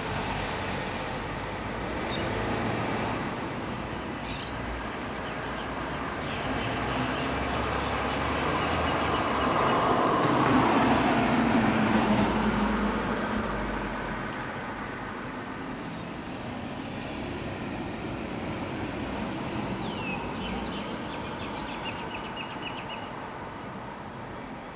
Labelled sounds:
Common Myna (Acridotheres tristis)